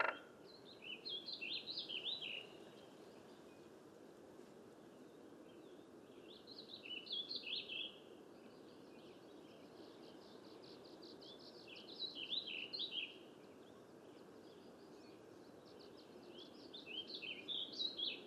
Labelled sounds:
Hairy Woodpecker (Leuconotopicus villosus)
- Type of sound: drumming